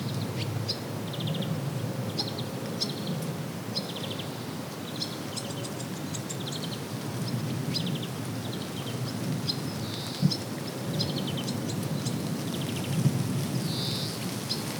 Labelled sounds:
Barn Swallow (Hirundo rustica)
- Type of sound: flight call
- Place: Mata Nacional das Dunas de Vila Real de Santo António (near Vila Real de Santo António), Vila Real de Santo António, Faro, Portugal
- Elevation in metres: 0
- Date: 2019-06-28 12:08